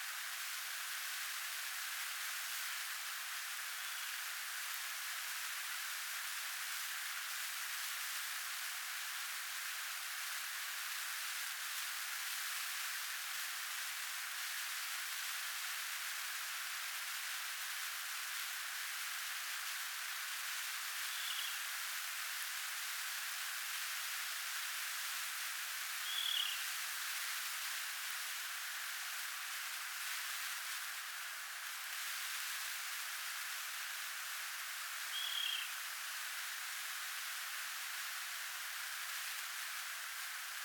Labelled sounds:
Water Rail (Rallus aquaticus)
- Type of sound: nocturnal flight call
- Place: Albussac, Corrèze, Nouvelle-Aquitaine, France
- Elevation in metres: 440
- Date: 2021-03-24 01:03